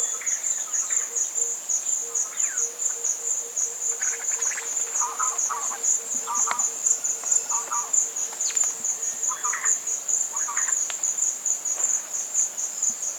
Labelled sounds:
Chestnut-fronted Helmetshrike (Prionops scopifrons)
- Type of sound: call